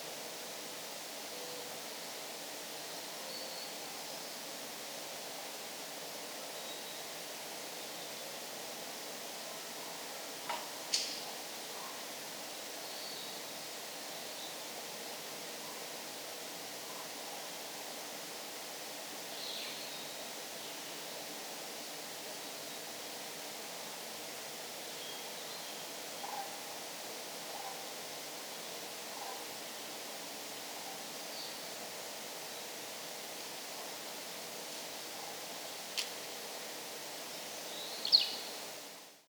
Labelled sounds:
Eurasian Skylark (Alauda arvensis)
- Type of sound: nocturnal flight call